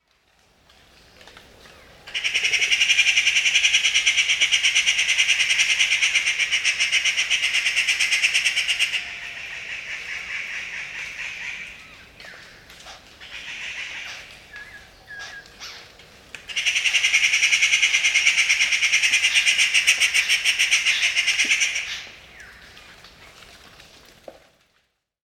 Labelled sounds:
Rufous Treepie (Dendrocitta vagabunda)
- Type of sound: call
- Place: Bardia National Park, Bheri, Mid-Western Region, Nepal
- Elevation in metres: 160
- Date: 2013-01-08 09:30
- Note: Harsh rattle